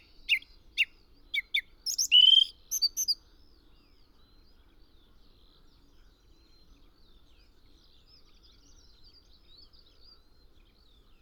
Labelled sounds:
Song Thrush (Turdus philomelos)
- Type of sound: song